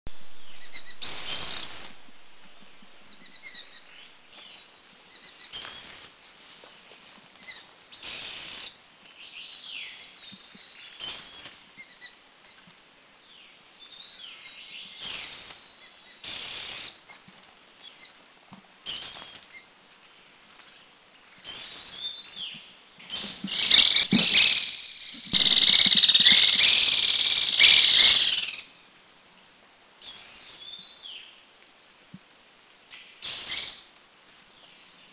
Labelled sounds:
Rufous-crowned Laughingthrush (Pterorhinus ruficeps)
- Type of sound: call
- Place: Bedongyueshan, Taiwan
- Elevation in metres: 1200
- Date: 2010-04-15 08:00